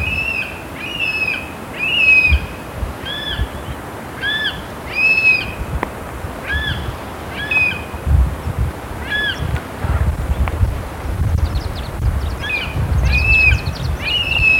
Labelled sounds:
Black-and-chestnut Eagle (Spizaetus isidori)
- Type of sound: begging call